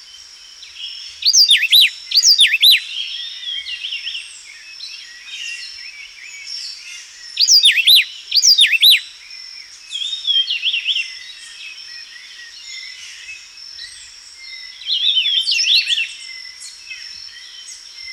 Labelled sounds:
Rufous-breasted Wren (Pheugopedius rutilus)
- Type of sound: song